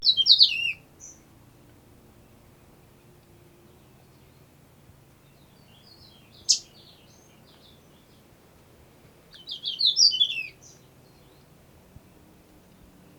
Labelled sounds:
Mangrove Warbler (Setophaga petechia)
- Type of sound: song
- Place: Sonora, Mexico
- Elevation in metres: 0
- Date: 2013-03-17 09:30
- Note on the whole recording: Bird was singing in Red Mangroves along one of the channels of Estero Santa Rosa